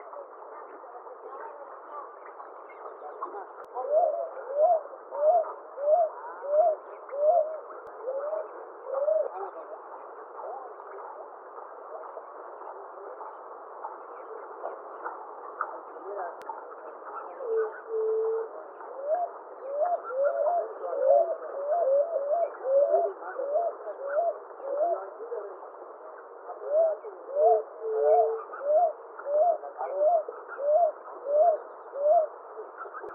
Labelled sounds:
Picui Ground Dove (Columbina picui)
- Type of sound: song
- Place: Plata Lagoon east of La Para, Mar Chiquita, Córdoba, Argentina
- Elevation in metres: 70
- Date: 2023-08-04 11:00